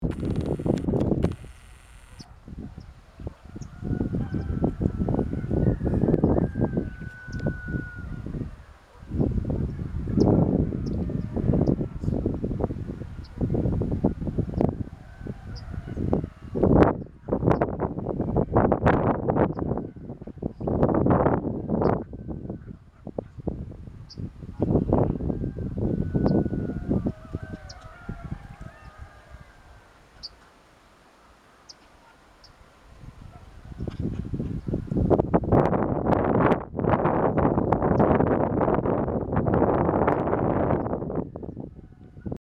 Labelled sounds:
Common Chaffinch (Fringilla coelebs)
- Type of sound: call
- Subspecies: coelebs
- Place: Toky, Pidvolochys'kyi district, Ternopil's'ka oblast, Ukraine
- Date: 2017-03-14 13:44